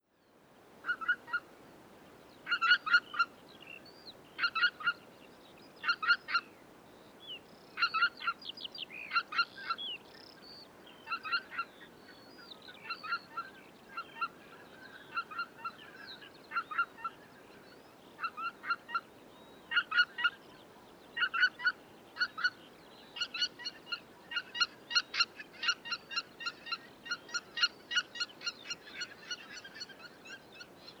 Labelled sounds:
Greater White-fronted Goose (Anser albifrons)
- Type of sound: call, flight call
- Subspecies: albifrons
- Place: Aardla, Kastre Rural Municipality, Tartu maakond, Estonia
- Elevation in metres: 50
- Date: 2021-04-03 07:30